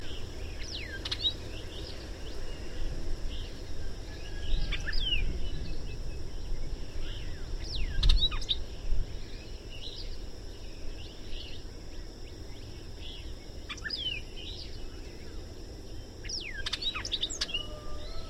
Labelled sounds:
Hooded Oriole (Icterus cucullatus)
- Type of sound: call, song
- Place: General Bravo, Nuevo León, Mexico
- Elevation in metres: 260
- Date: 2017-05-14 06:00